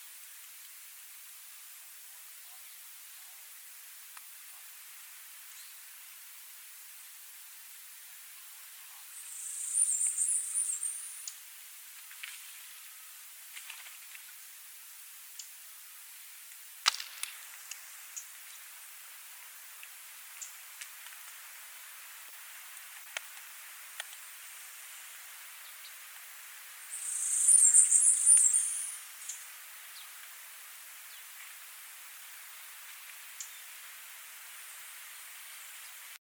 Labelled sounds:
Slaty Finch (Haplospiza rustica)
- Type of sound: song